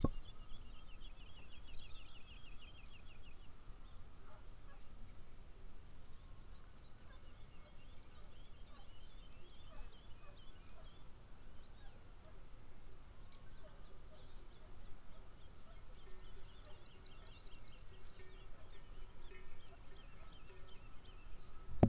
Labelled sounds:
Woodlark (Lullula arborea)
- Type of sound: song
- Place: Vale do Boi Velho, Portugal
- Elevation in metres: 100
- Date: 2022-09-21 10:42